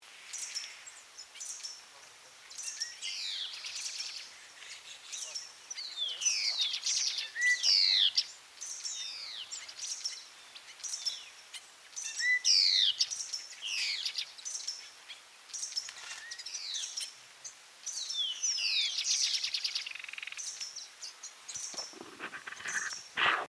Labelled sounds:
Black-and-white Seedeater (Sporophila luctuosa)
- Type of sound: song
- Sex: male
- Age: adult
- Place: Manaure, Cesar, Colombia
- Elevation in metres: 2300
- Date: 2019-10-25 07:00
- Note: About 15m away in blackberry patch amidst cloud forest